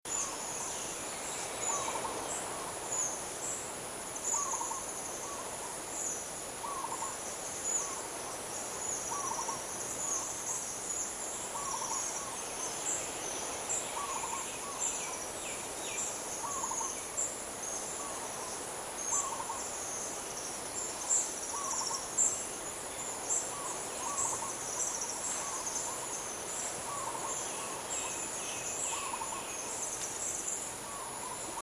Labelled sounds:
Zebra Dove (Geopelia striata)
- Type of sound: call
- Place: Baie Beau Vallon, Mahe, Seychelles
- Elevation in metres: 5
- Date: 2012-04-22